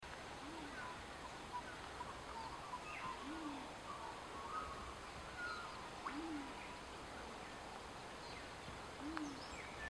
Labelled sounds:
White-headed Pigeon (Columba leucomela)
- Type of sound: call
- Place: Terranora, New South Wales, Australia
- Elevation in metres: 120
- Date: 2014-06-29 08:00
- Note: This bird call was heard at a location with several White-headed Pigeon visible. The calling bird was not visible. This call was originally listed as a mystery recording